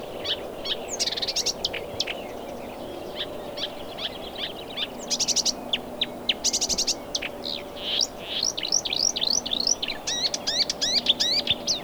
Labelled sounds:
Marsh Warbler (Acrocephalus palustris)
- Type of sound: song